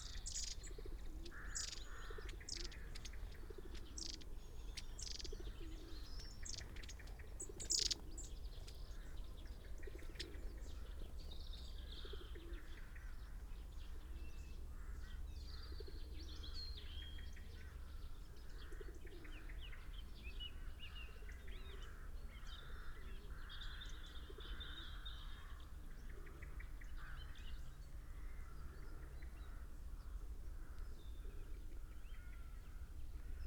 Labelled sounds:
Long-tailed Tit (Aegithalos caudatus)
- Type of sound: call